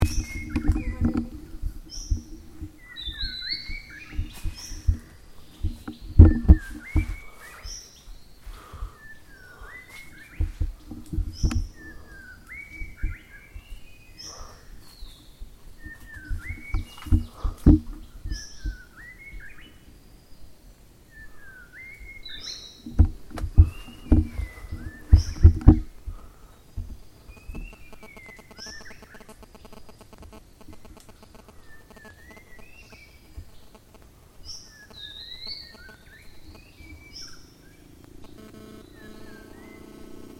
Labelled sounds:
Abbott's Babbler (Malacocincla abbotti)
- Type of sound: song
- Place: Protection forest, second point count on forest interior, Laos university demostration forest, Vientiane Prefecture, Laos
- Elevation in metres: 360
- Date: 2018-11-08 07:30